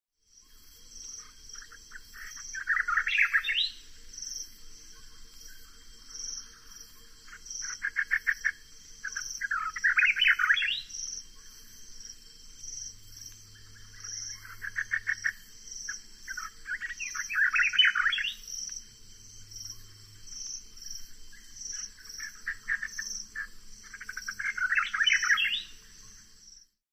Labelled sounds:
Little Greenbul (Eurillas virens)